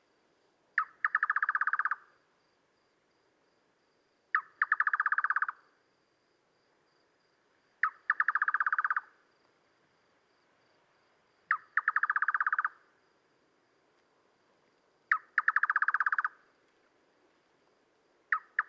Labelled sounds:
Madagascar Nightjar (Caprimulgus madagascariensis)
- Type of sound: song